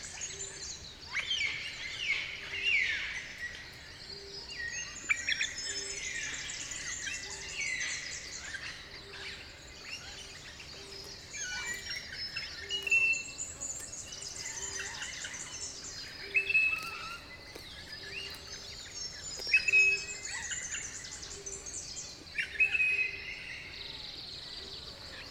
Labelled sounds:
Crimson Rosella (Platycercus elegans)
- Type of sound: call